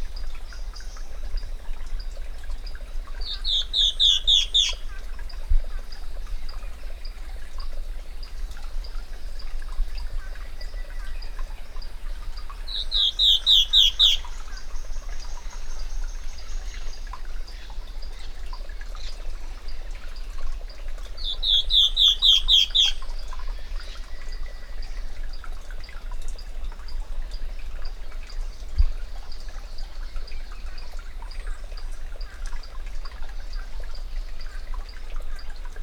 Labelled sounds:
Star-throated Antwren (Rhopias gularis)
- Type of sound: song